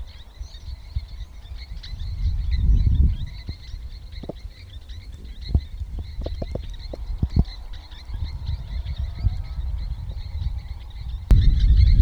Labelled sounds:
Quailfinch (Ortygospiza atricollis)